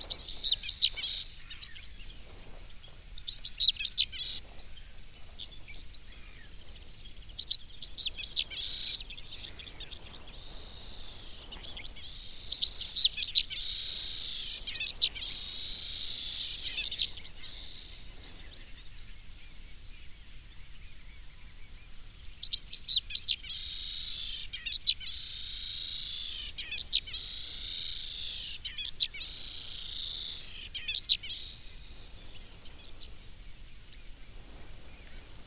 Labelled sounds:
Correndera Pipit (Anthus correndera)
- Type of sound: song